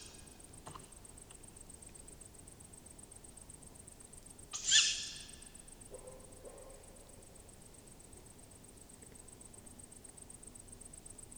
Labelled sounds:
Ural Owl (Strix uralensis)